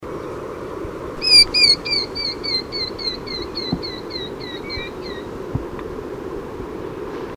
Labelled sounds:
Paramo Tapaculo (Scytalopus opacus)
- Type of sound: call
- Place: Carchi: Cerro Mongus, Ecuador
- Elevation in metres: 3620
- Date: 1992-03-14
- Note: An adult male collected (ZMUC 80121) was believed to be the bird vocalising, but it sounds like a female advertising call. Tape ref. XLVIIB 107-108